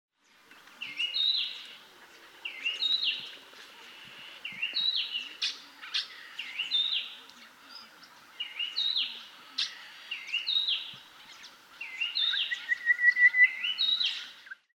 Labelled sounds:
White-browed Scrub Robin (Cercotrichas leucophrys)
- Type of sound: song
- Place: Negele - Yabello road, Ethiopia
- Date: 2015-12-14 8:00